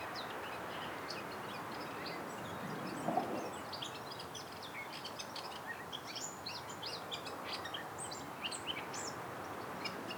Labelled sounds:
Eurasian Blackcap (Sylvia atricapilla)
- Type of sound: song